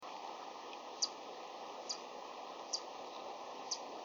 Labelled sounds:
Northern Red Bishop (Euplectes franciscanus)
- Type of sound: call
- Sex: male
- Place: Alverca do Ribatejo, Vila Franca de Xira Municipality, Lisbon District, Portugal
- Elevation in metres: 6
- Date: 2013-07-13 08:30
- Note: Male in breeding dress calling while feeding in a small stream. Probably an escaped bird, this species as never been proven to breed in Portugal